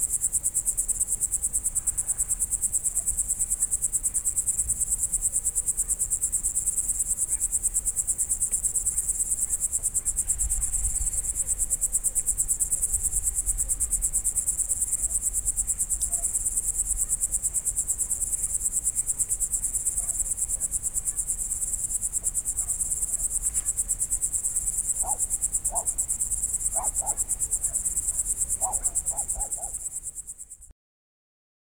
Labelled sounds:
Great Green Bush-cricket (Tettigonia viridissima)
- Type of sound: song